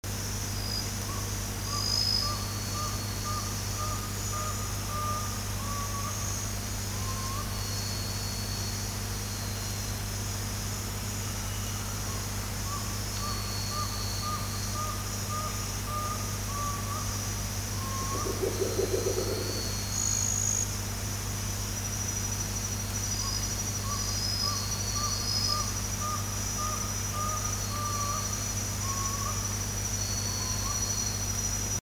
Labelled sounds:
Slaty-backed Forest Falcon (Micrastur mirandollei)
- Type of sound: song
- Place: Rio Cocos, Madidi National Park, depto. La Paz, Bolivia
- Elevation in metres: 1000